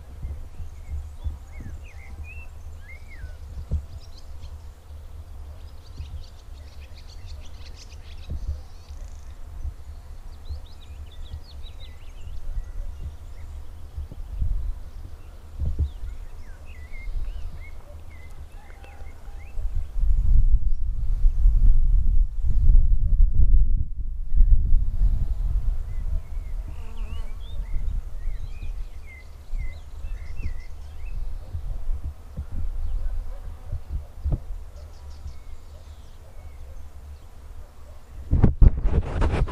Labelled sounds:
Barn Swallow (Hirundo rustica)
- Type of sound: song